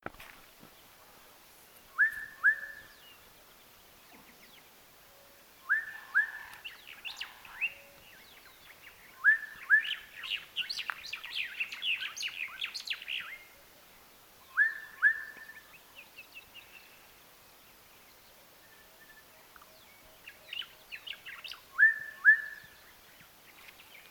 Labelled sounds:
Bokmakierie (Telophorus zeylonus)
- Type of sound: call
- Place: Biddulphsberg, Senekal, Free State, South Africa
- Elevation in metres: 1600
- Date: 2019-09-10 18:30